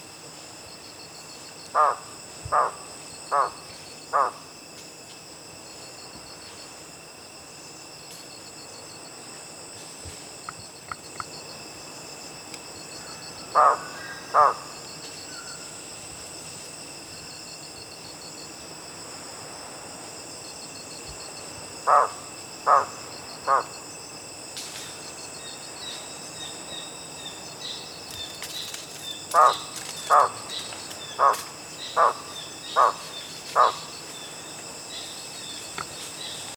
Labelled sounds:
Moluccan Scops Owl (Otus magicus)
- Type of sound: call